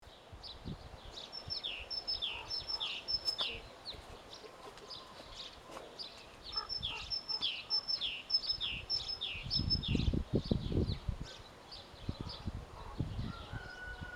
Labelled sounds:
Great Tit (Parus major)
- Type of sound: song
- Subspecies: major
- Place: Toky, Pidvolochys'kyi district, Ternopil's'ka oblast, Ukraine
- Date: 2018-04-05 13:20